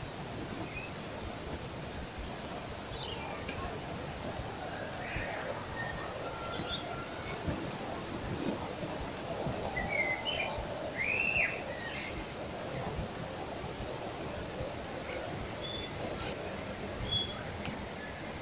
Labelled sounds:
Common Blackbird (Turdus merula)